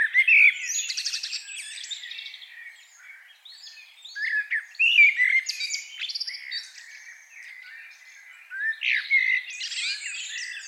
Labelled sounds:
Common Blackbird (Turdus merula)
- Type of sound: song